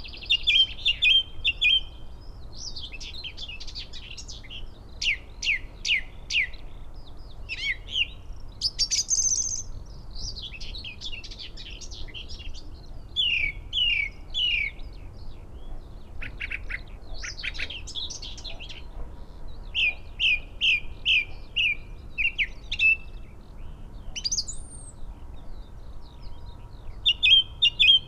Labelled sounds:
Song Thrush (Turdus philomelos)
- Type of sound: song